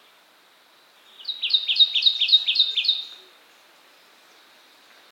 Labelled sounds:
Kentucky Warbler (Geothlypis formosa)
- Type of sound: song
- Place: Missouri (near Cassville), Barry County, Missouri, United States
- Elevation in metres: 420
- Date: 2017-05-06 10:22
- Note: One of at 8+ Kentucky Warblers singing along roadsides in the Mark Twain National Forest